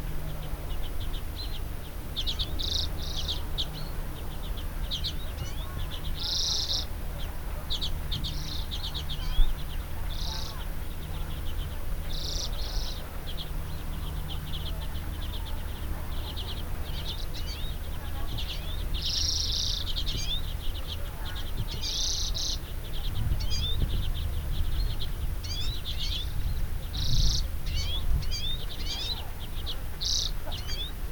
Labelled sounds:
Lesser Redpoll (Acanthis cabaret)